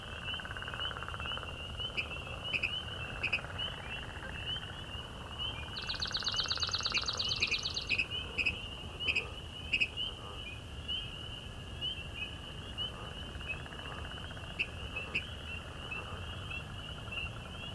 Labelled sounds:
Virginia Rail (Rallus limicola)
- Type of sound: call
- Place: L'Île-Bizard, Montreal, Quebec, Canada
- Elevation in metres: 32
- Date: 2013-05-04 01:00
- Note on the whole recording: Same individuals as XC132396. Recorded off boardwalk in marsh